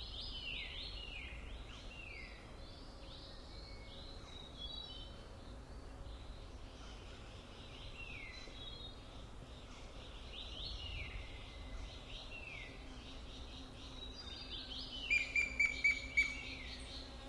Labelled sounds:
Grey-headed Woodpecker (Picus canus)